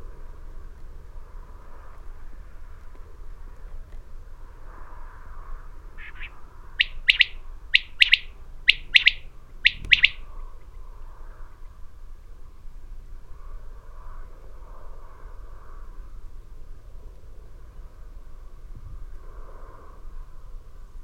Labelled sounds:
Common Quail (Coturnix coturnix)
- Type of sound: call